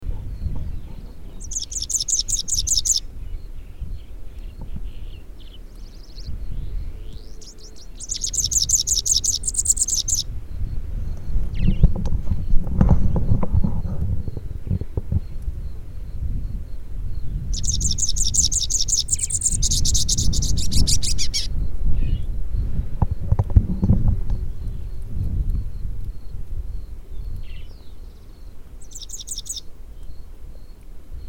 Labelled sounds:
Greater Yellow Finch (Sicalis auriventris)
- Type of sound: song
- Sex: male
- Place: Cerro Curamalal (Serranías de Ventania), Pdo. Saavedra, Pcia. Buenos Aires, Argentina
- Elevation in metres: 956
- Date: 2015-11-30 10:00
- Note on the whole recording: Sicalis holmbergi: Ind 3 BLL483-07 rpb. Lopez-Lanus (2017) A new species of Yellow-Finch (Thraupidae: Sicalis) from